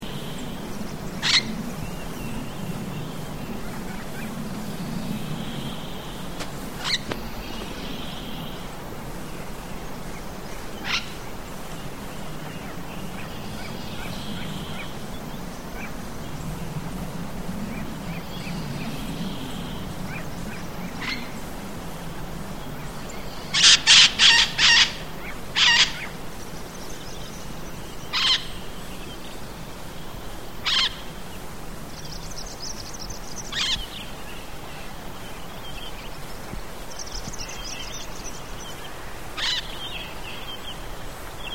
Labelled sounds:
Plum-crowned Parrot (Pionus tumultuosus)
- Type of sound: call
- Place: Chojña Khota, first lower camp; near Inquisivi, La Paz, Bolivia
- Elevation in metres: 3100
- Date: 1993-12-08 7:30